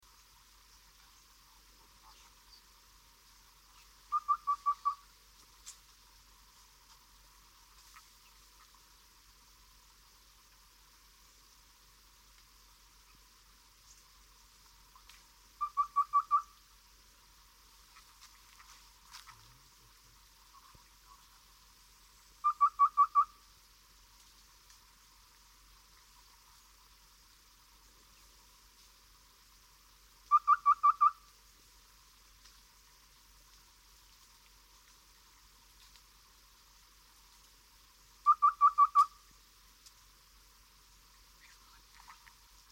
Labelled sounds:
Slender-billed Scimitar Babbler (Pomatorhinus superciliaris)
- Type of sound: call, song
- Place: Neora Valley NP, India
- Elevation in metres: 2200
- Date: 2016-03-08 07:30
- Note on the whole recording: Some talking removed with Spectralayers